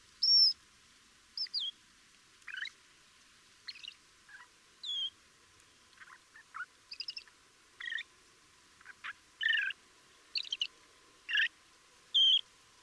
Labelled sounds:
Great Grey Shrike (Lanius excubitor)
- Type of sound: song